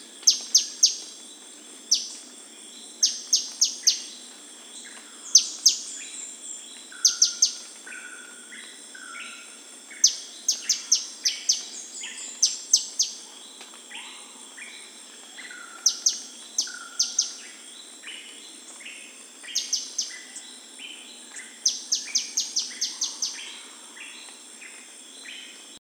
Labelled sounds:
Purple-naped Sunbird (Kurochkinegramma hypogrammicum)
- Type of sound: call